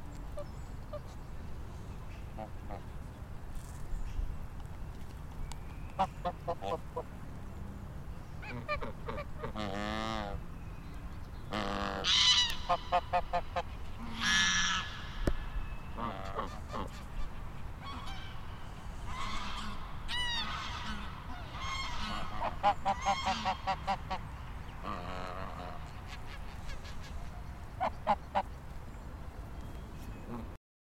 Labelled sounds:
Greylag Goose (Anser anser)
- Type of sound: call